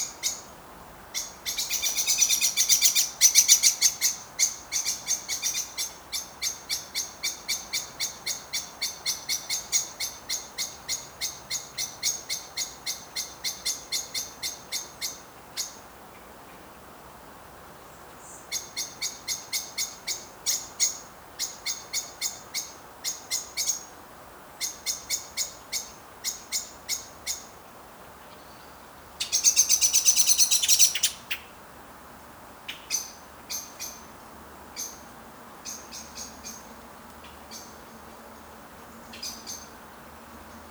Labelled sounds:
Common Blackbird (Turdus merula)
- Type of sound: call